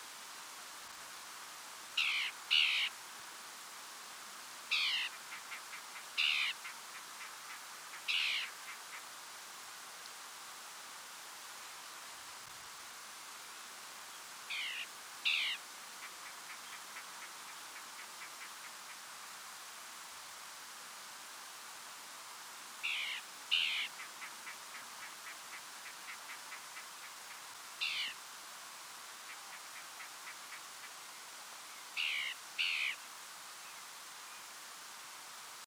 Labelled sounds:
Grass Wren (Cistothorus platensis)
- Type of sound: call